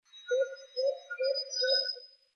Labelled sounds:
Blue-capped Motmot (Momotus coeruliceps)
- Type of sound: call
- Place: Monterrey, Nuevo León, Mexico
- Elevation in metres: 800
- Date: 2007-07-14 10:00
- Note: strong sound was some kids riding on a swing